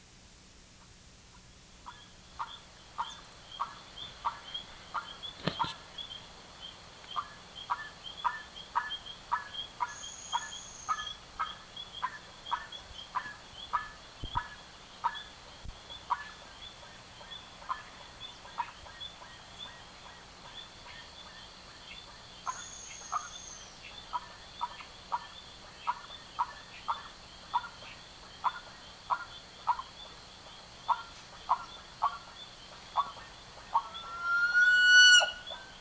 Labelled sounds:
Cauca Guan (Penelope perspicax)
- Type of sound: alarm call, song
- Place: Alto Bonito, Cañón del río Barbas, Vereda Cruces, Filandia, Quindío, Colombia
- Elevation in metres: 1850
- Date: 2009-06-24 07:47
- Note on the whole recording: PJCC005B_0635